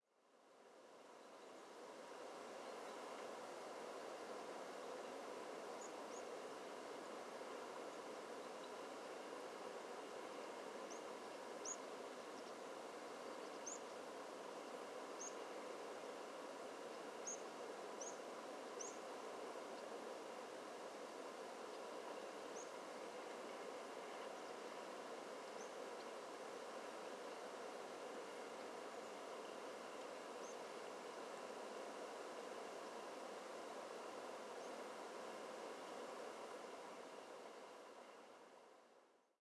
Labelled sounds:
European Rock Pipit (Anthus petrosus)
- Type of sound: call, flight call
- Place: Landsort, Nynäshamn Municipality, Stockholms län, Sweden
- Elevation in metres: 10
- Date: 2023-09-10 07:30